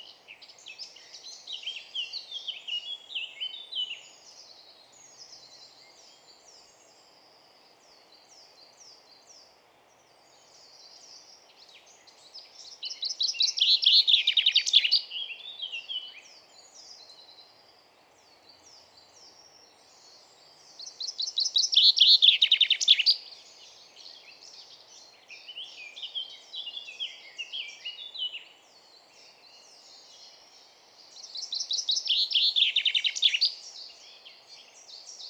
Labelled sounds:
Common Chaffinch (Fringilla coelebs)
- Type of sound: song